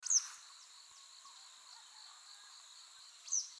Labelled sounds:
Eastern Yellow Wagtail (Motacilla tschutschensis)
- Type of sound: call
- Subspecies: macronyx
- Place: Kiat Ngong wetland, Laos
- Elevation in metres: 150
- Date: 2008-12-20 06:00